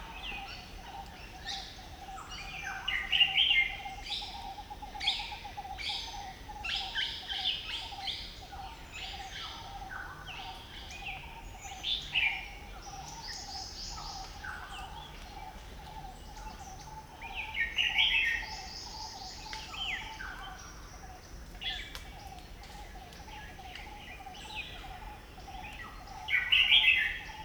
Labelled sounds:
Red-whiskered Bulbul (Pycnonotus jocosus)
- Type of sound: song